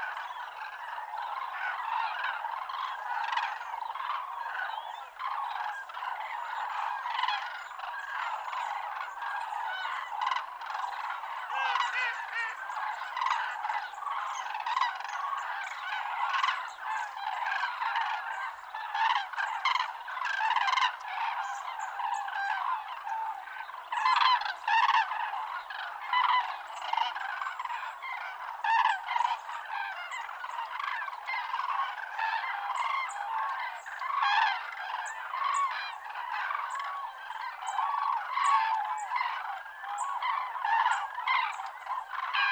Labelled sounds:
Common Crane (Grus grus)
- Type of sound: call